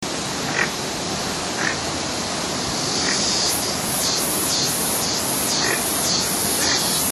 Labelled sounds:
Brazilian Merganser (Mergus octosetaceus)
- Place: São Roque de Minas, Minas Gerais, Brazil
- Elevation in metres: 1000
- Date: 2006-11-27 11:01